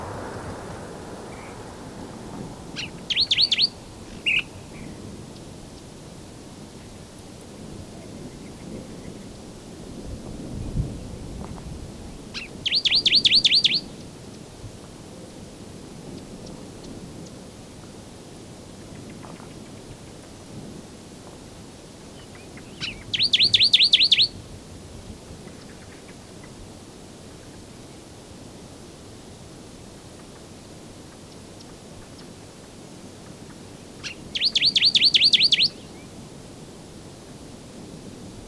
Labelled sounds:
Canyon Towhee (Melozone fusca)
- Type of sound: song
- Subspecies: mesoleuca
- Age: adult
- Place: Mt. Lemmon at Shooting Range, Pima County, Arizona, United States
- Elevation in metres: 1200
- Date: 2020-06-09 07:00